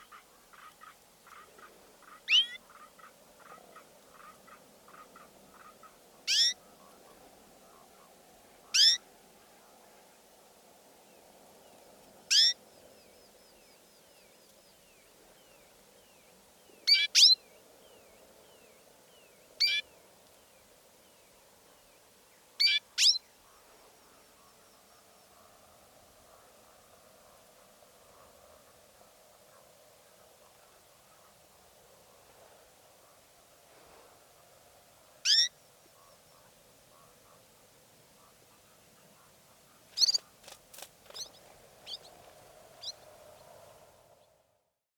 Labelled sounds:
Black-headed Canary (Serinus alario)